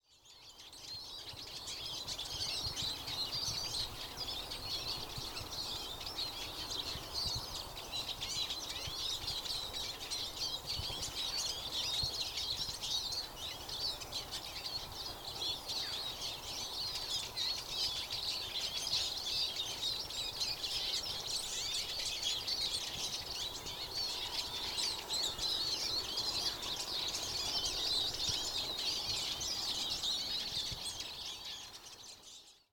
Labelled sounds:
Eurasian Siskin (Spinus spinus)
- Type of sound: call, song
- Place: Versante delle Malecoste, Provincia dell'Aquila, Abruzzo, Italy
- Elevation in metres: 1400
- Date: 2023-03-03 10:00